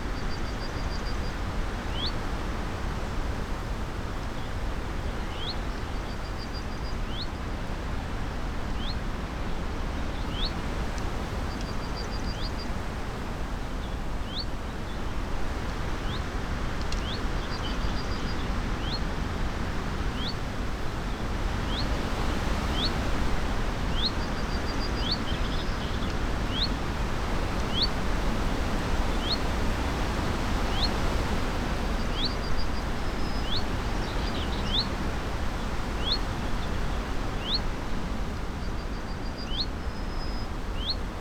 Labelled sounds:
Common Chiffchaff (Phylloscopus collybita)